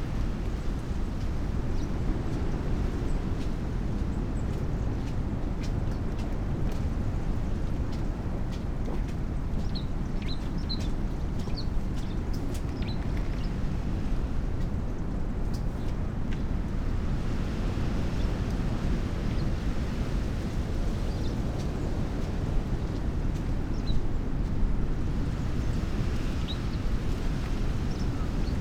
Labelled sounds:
Eurasian Tree Sparrow (Passer montanus)